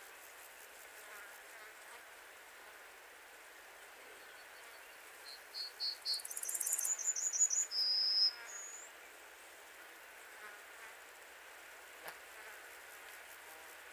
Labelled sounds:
Yellowhammer (Emberiza citrinella)
- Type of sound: song